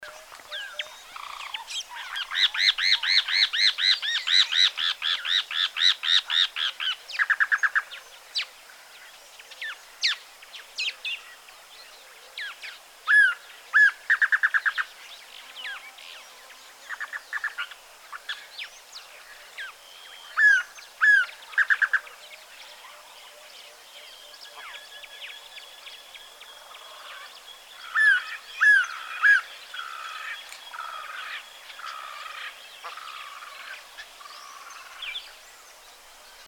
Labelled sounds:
Abyssinian Scimitarbill (Rhinopomastus minor)
- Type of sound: call, flight call
- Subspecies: cabanisi
- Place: Buffalo Springs NP, Kenya
- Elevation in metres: 900
- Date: 2018-11-16 07:18